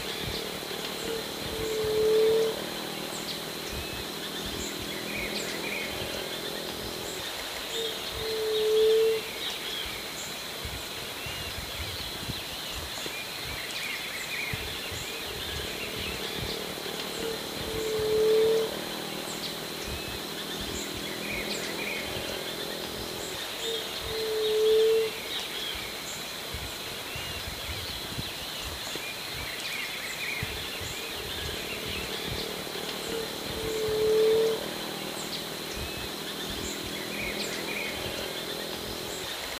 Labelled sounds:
White-tipped Dove (Leptotila verreauxi)
- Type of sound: song